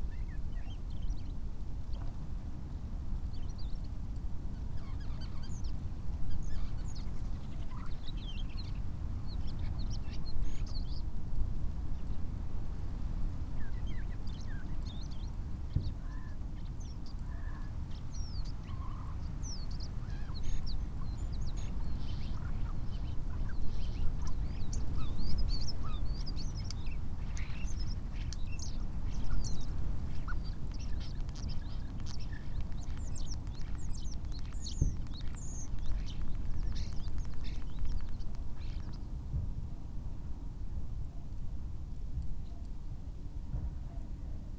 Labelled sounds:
Common Starling (Sturnus vulgaris)